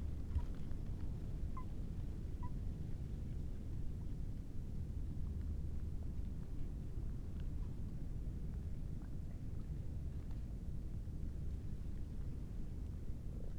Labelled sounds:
Common Frog (Rana temporaria)
- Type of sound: advertisement call